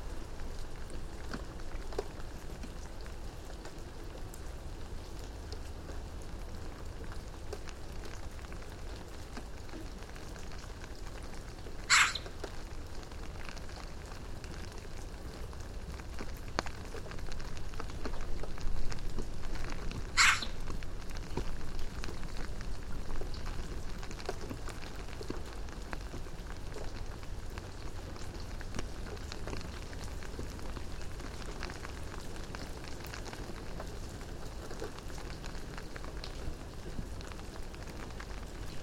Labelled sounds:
Eurasian Magpie (Pica pica)